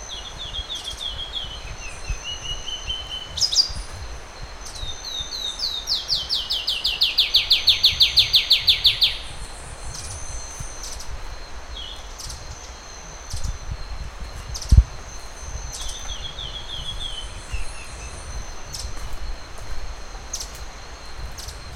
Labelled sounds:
Buff-rumped Warbler (Myiothlypis fulvicauda)
- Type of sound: song